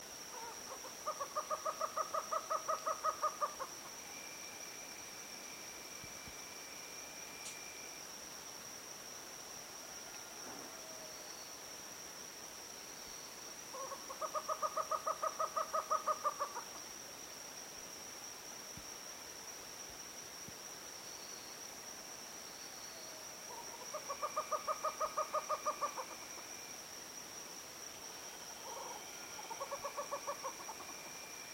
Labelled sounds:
Pacific Screech Owl (Megascops cooperi)
- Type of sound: song
- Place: RSP Quelantaro., Nicaragua
- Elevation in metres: 130
- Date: 2016-10-14 04:00